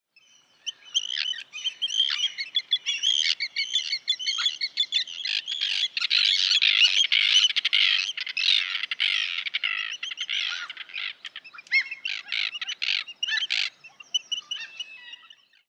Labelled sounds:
Arctic Tern (Sterna paradisaea)
- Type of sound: call
- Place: Bådahällan, Umeå Municipality, Västerbotten County, Sweden
- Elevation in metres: 0
- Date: 2023-05-16 14:00
- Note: SNR 37dB (ISO/ITU)